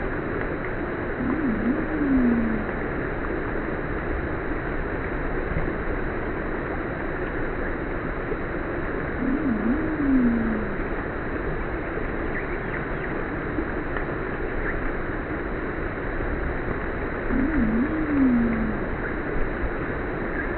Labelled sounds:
Pied Imperial Pigeon (Ducula bicolor)
- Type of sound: song
- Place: Seram: Trans-Seram Highway, below pass towards north coast, Indonesia
- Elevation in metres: 1000
- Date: 2017-09-04 08:30